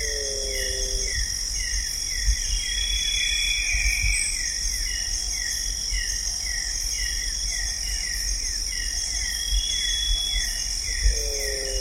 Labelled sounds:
Bonaparte's Nightjar (Caprimulgus concretus)
- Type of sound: song